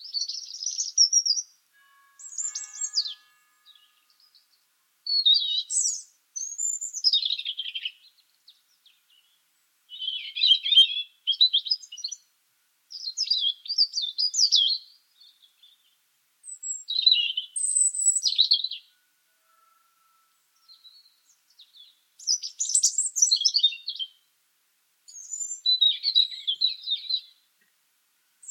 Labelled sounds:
European Robin (Erithacus rubecula)
- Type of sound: song